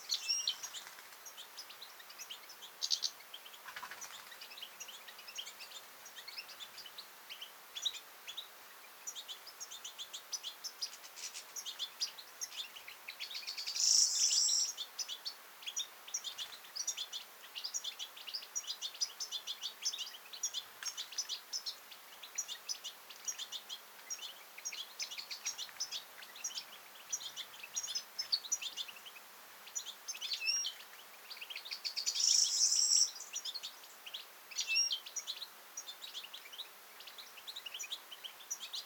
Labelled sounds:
European Goldfinch (Carduelis carduelis)